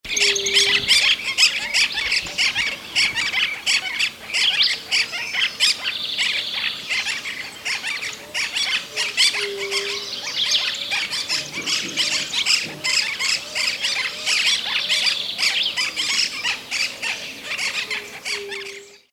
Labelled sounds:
Monk Parakeet (Myiopsitta monachus)
- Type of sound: chatter at nest
- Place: Santiago del Estero: Destacamento El Guayacán, PN Copo, Argentina
- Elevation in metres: 180
- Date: 2021-11-15 07:06